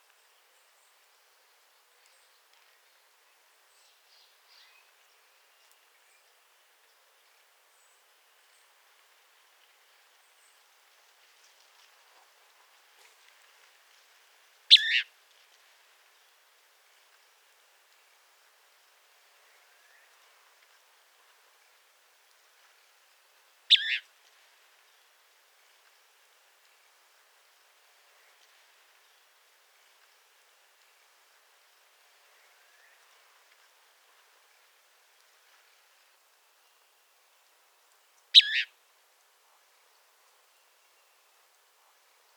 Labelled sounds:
Lesser Elaenia (Elaenia chiriquensis)
- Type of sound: call